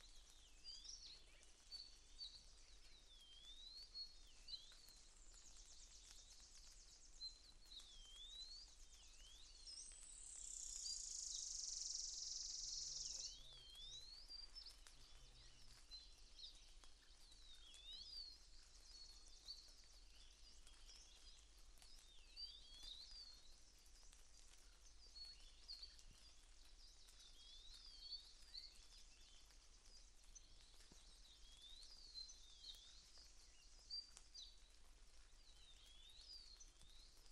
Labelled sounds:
Buff-barred Warbler (Phylloscopus pulcher)
- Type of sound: song